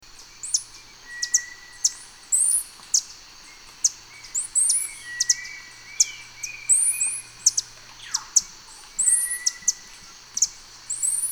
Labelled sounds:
Paradise Tanager (Tangara chilensis)
- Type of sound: call
- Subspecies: chilensis
- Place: Ecuador Yasuní Research Station, Parque Nacional Yasuní, Orellana, Ecuador
- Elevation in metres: 250
- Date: 2011-01-08 07:10